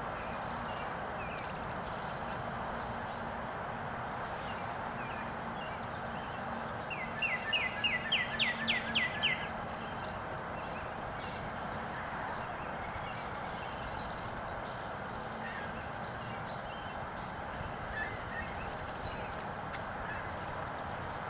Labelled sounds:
Northern Cardinal (Cardinalis cardinalis)
- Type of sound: call